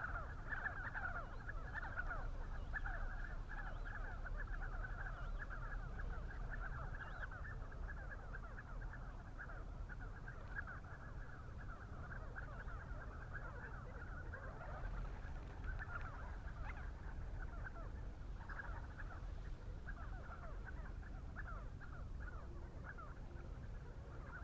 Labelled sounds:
Spotted Sandgrouse (Pterocles senegallus)
- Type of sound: call